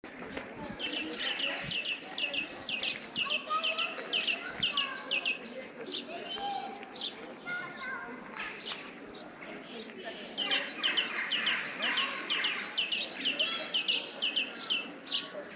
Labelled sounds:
Great Tit (Parus major)
- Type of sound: song
- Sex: male
- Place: Warszawa (near Warsaw), Warszawa, Masovian Voivodeship, Poland
- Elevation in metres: 100
- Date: 2013-05-25 15:40
- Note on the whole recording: Sound recorded wih Nokia E6-00: "high" seting, converted to Wav in Any Audio Converter, tuned up by 15dB and tuned down sounds under 1200Hz by 15dB and under 200Hz by 15dB, and saved to mp3. Bird on the top of c. 10m tree